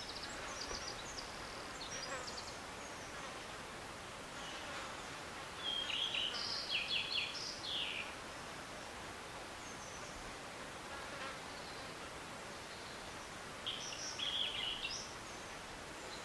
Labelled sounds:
Common Redstart (Phoenicurus phoenicurus)
- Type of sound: song